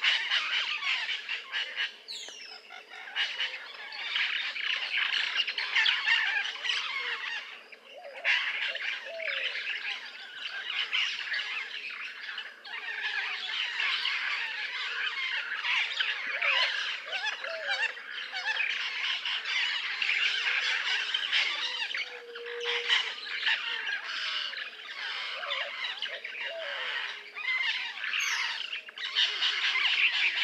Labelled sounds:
White-fronted Amazon (Amazona albifrons)
- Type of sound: call